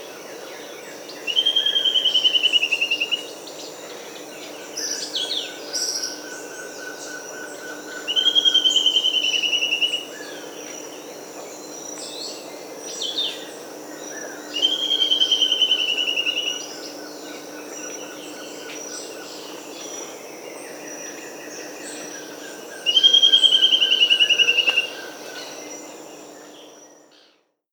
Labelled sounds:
Trilling Gnatwren (Ramphocaenus melanurus)
- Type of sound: song
- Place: Gamboa, Colon province, Panama
- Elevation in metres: 30
- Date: 2019-01-30 08:00